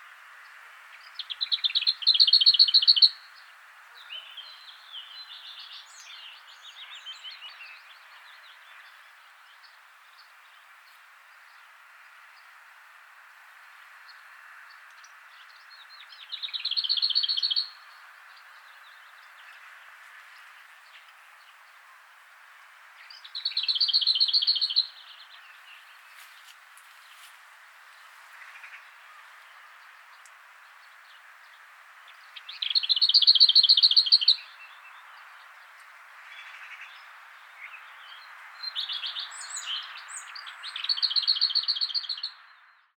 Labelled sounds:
Lesser Whitethroat (Curruca curruca)
- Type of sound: song